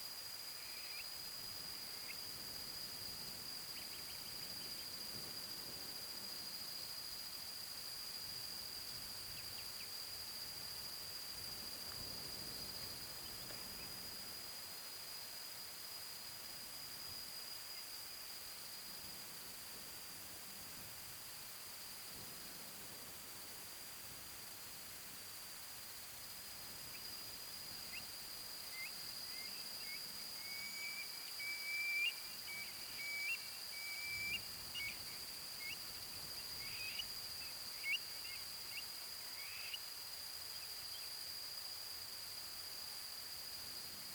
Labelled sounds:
Eurasian Stone-curlew (Burhinus oedicnemus)
- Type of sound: song